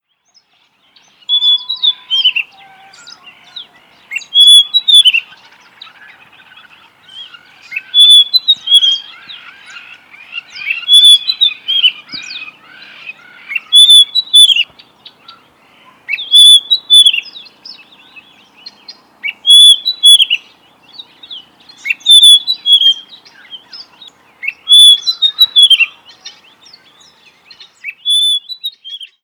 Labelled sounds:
White-browed Scrub Robin (Cercotrichas leucophrys)
- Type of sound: song
- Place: Koster, Bojanala, North West, South Africa
- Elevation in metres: 1400
- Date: 2019-04-24 09:00